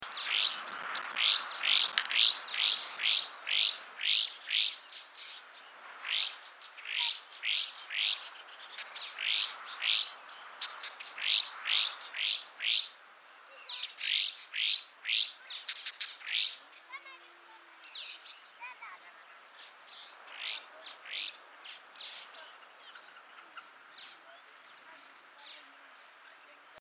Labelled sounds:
Lynes's Cisticola (Cisticola distinctus)
- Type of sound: song
- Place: Arumeru, Arusha Region, Tanzania
- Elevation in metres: 1800
- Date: 2017-10-27 09:42
- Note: Same bird (a pair present) as XC429934. Location not exact